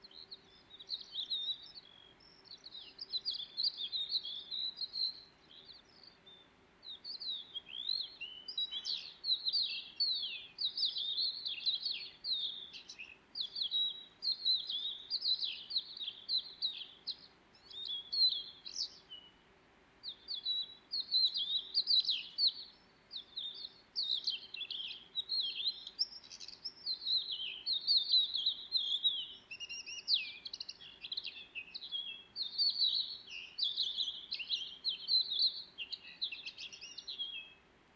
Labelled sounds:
Crested Lark (Galerida cristata)
- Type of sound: song
- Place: Dahme-Spreewald (near Schönefeld), Brandenburg, Germany
- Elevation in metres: 50
- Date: 2020-04-26 06:26